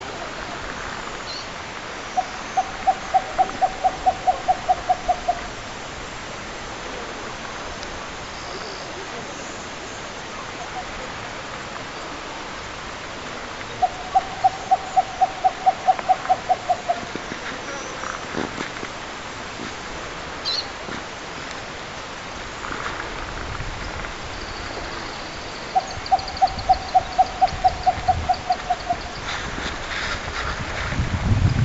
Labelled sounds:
Malagasy Coucal (Centropus toulou)
- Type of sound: song
- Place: Toliara II, Toliara, Madagascar
- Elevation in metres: 80
- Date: 2013-01-19 11:00